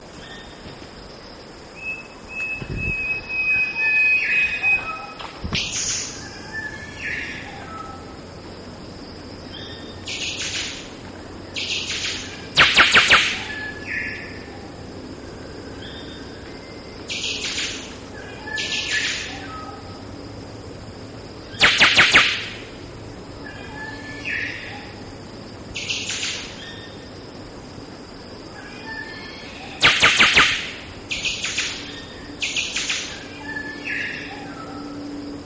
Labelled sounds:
Blue Jewel-babbler (Ptilorrhoa caerulescens)
- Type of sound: song
- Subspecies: nigricrissus
- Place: Mile 50, Freeport, Papua, Indonesia
- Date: 2002-04-10 08:10